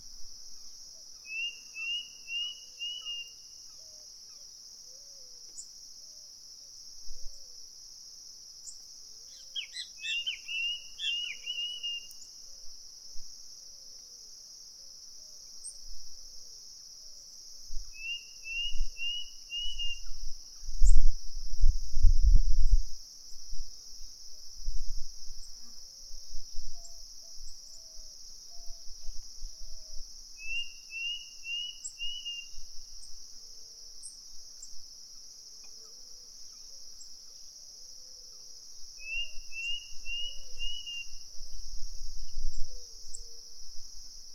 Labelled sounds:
Striped Cuckoo (Tapera naevia)
- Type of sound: call
- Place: Botucatu, São Paulo, Brazil
- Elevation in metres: 850
- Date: 2018-07-23 09:00